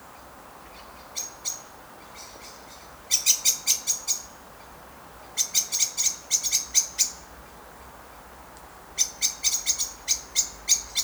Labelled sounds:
Common Blackbird (Turdus merula)
- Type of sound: call
- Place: Aichtal, Stuttgart, Baden-Württemberg, Germany
- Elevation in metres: 380
- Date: 2023-11-07 06:30